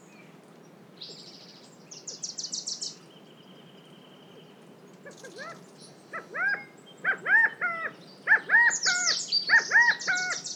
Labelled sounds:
California Quail (Callipepla californica)